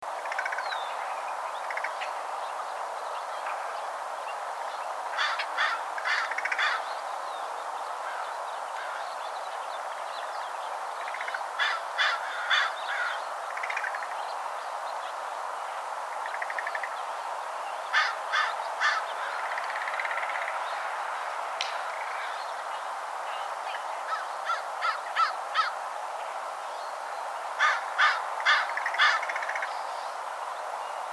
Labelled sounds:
American Crow (Corvus brachyrhynchos)
- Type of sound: call
- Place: Darma Zen Rain Center, Portland, Multnomah County, Oregon, United States
- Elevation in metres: 70
- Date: 2019-01-30 10:39